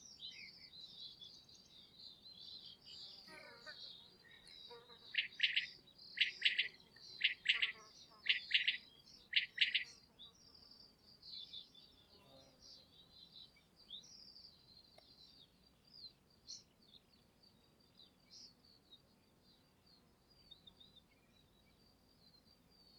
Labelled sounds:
Common Quail (Coturnix coturnix)
- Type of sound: song
- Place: Dahme-Spreewald (near Krausnick-Groß Wasserburg), Brandenburg, Germany
- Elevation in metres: 50
- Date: 2023-06-18 08:28